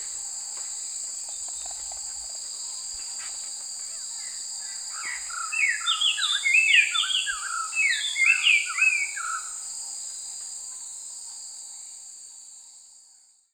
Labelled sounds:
Rufous-tailed Palm Thrush (Cichladusa ruficauda)
- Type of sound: song